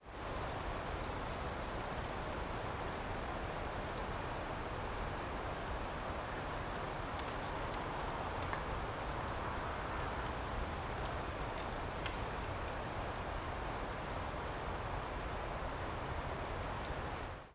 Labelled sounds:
Brown Creeper (Certhia americana)
- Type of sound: call
- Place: Forks, Jefferson County, Washington, United States
- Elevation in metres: 180
- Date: 2017-10-10 08:00
- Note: Please help me identify this bird